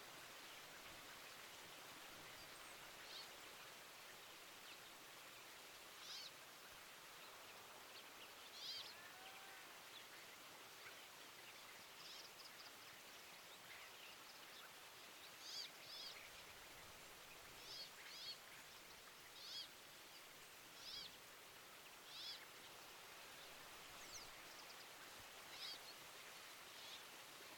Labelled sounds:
Brambling (Fringilla montifringilla)
- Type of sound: call